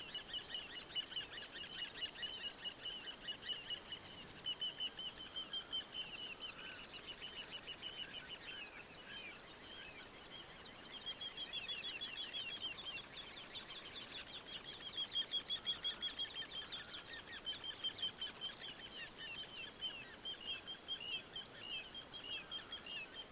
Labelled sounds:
Little Ringed Plover (Charadrius dubius)
- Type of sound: call